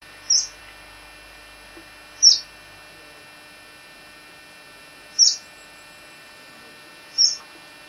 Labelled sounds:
Canary Islands Chiffchaff (Phylloscopus canariensis)
- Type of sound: call
- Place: Valle Gran Rey, Gomera, Canary Island, Spain
- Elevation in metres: 10
- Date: 2004-12-21 07:00